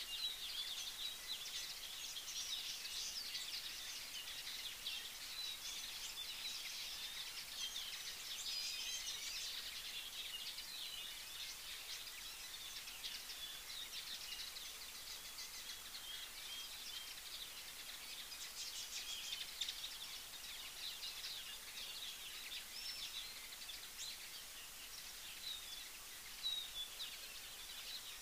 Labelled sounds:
Common Linnet (Linaria cannabina)